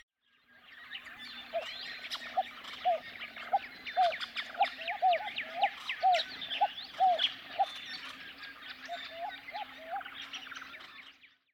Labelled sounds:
Bar-shouldered Dove (Geopelia humeralis)
- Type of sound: call
- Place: Nombinnie Nature Reserve, Euabalong, New South Wales, Australia
- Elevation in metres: 160
- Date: 2013-10-02 07:00